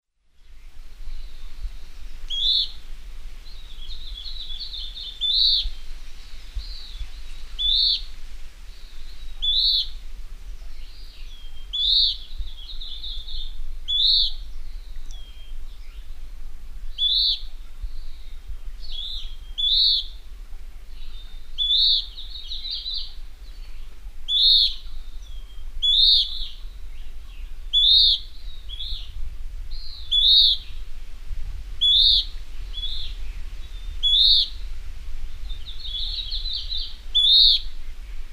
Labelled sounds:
Western Wood Pewee (Contopus sordidulus)
- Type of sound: call
- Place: Oversite Canyon, Huachuca Mountains, Cochise County, Arizona, United States
- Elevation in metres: 1900
- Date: 2020-08-09 06:50